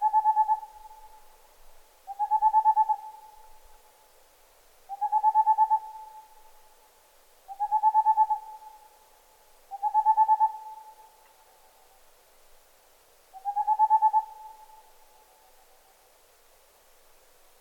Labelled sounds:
Boreal Owl (Aegolius funereus)
- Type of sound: song